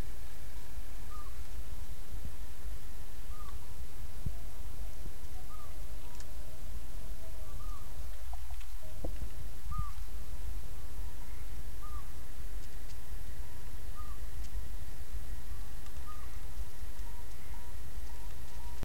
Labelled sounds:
Baja Pygmy Owl (Glaucidium hoskinsii)
- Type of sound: call